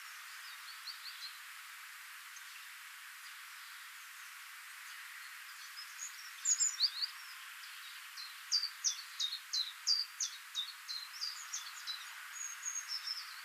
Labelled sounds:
Eurasian Blue Tit (Cyanistes caeruleus)
- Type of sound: call